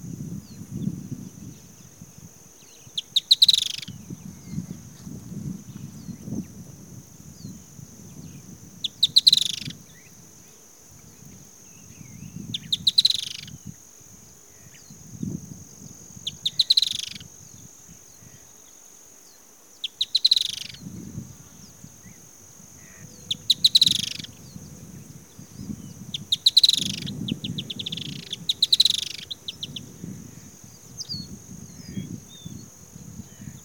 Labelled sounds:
Firewood-gatherer (Anumbius annumbi)
- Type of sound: song